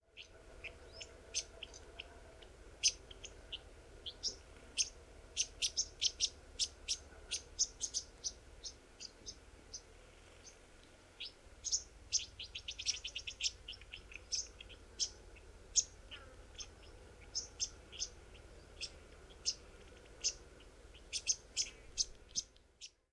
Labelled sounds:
Purple Sunbird (Cinnyris asiaticus)
- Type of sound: call
- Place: Al Batinah South Governorate, Oman
- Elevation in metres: 280
- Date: 2018-11-07 14:50